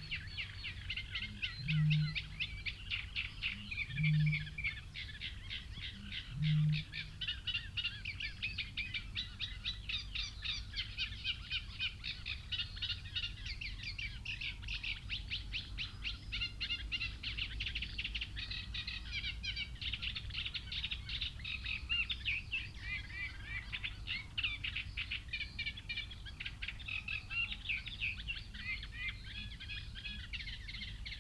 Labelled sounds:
Eurasian Bittern (Botaurus stellaris)
- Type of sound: song